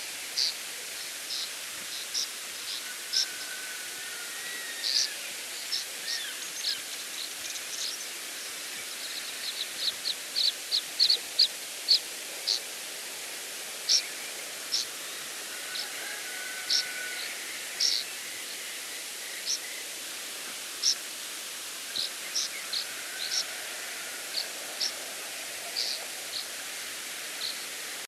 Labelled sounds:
Chilean Swallow (Tachycineta leucopyga)